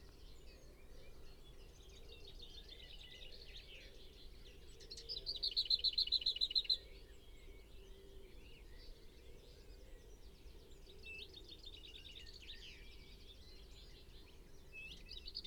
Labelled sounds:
Lesser Whitethroat (Curruca curruca)
- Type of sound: song